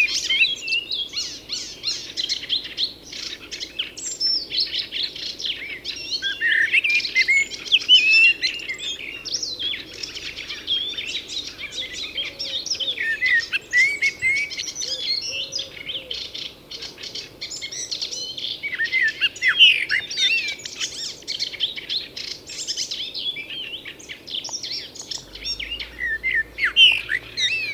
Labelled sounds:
Common Blackbird (Turdus merula)